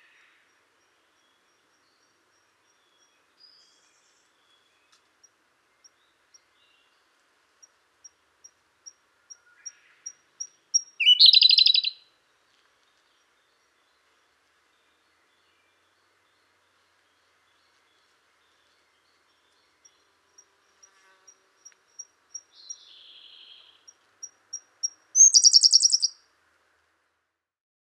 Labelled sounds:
Siberian Blue Robin (Larvivora cyane)
- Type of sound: song